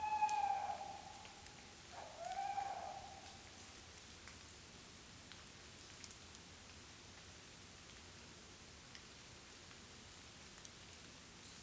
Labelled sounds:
Tawny Owl (Strix aluco)